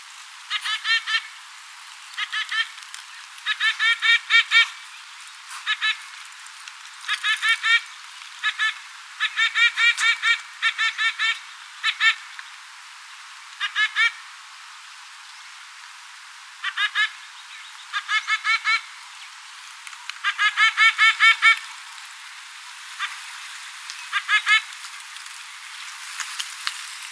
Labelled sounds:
Yellow-bellied Greenbul (Chlorocichla flaviventris)
- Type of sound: call
- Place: Awelani Lodge, Limpopo, South Africa
- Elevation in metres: 400
- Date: 2017-08-06 06:22